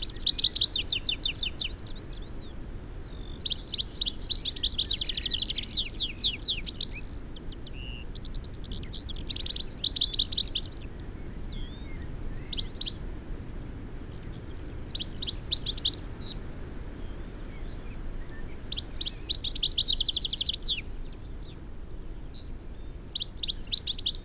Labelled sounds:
European Goldfinch (Carduelis carduelis)